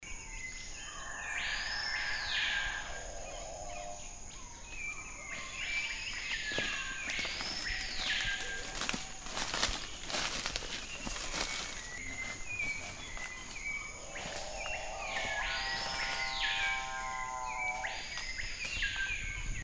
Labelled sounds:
Capuchinbird (Perissocephalus tricolor)
- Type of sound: song
- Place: Sarakreek, Brokopondo, Suriname
- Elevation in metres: 80
- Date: 2017-11-23 07:54